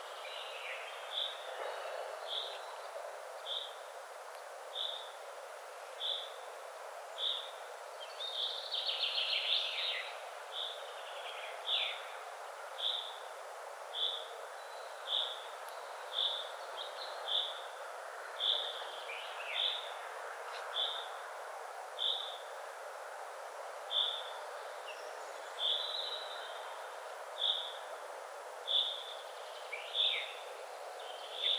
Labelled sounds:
Common Chaffinch (Fringilla coelebs)